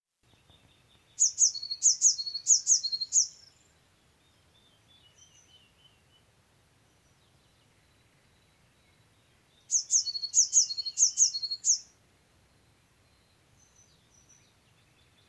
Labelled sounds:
Eurasian Blue Tit (Cyanistes caeruleus)
- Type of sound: call
- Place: São Brás de Alportel (near Loulé), São Brás de Alportel, Faro, Portugal
- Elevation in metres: 240
- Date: 2021-04-17 07:00